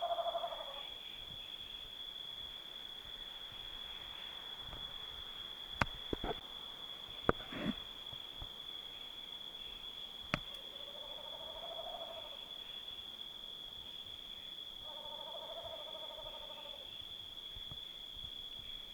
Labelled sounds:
Tawny Owl (Strix aluco)
- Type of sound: song